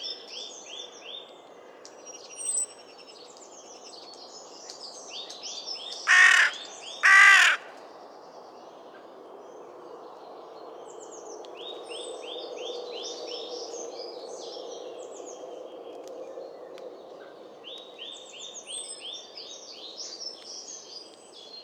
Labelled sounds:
Carrion Crow (Corvus corone)